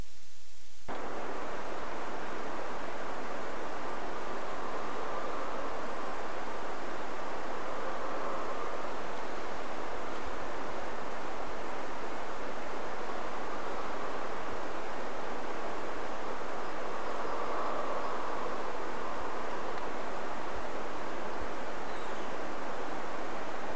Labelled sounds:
Olive-striped Flycatcher (Mionectes olivaceus)
- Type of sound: song
- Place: Cañón del río Barbas, Filandia, Quindío, Colombia
- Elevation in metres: 1800
- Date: 2007-11-19 12:00
- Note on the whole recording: One bird singing in dense understory of Low Montane humid forest. Weather: Cloudy. OHM008B_1105 Mionectes olivaceus. Equipment: Marantz PMD 222 with Sennheiser ME 66, TDK 60 SA-II